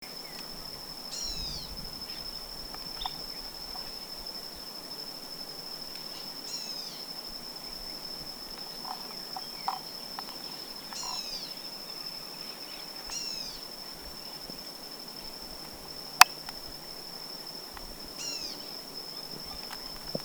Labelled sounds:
Tropical Gnatcatcher (Polioptila plumbea)
- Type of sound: call
- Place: Alagoinhas, Bahia, Brazil
- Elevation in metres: 150
- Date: 2014-03-22 06:00
- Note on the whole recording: FCF0814 - Fonoteca Casa da Floresta